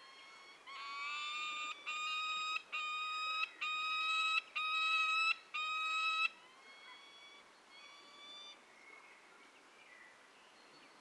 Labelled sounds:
Peregrine Falcon (Falco peregrinus)
- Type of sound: alarm call